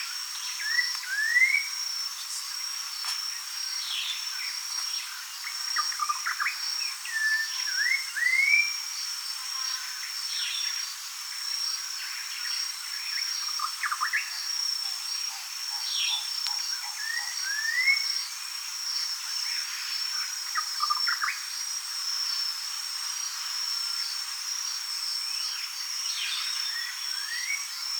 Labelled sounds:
Tanzanian Illadopsis (Illadopsis distans)
- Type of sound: song
- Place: Pugu Hills Nature Forest, Tanzania
- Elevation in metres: 216
- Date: 2021-01-26 07:04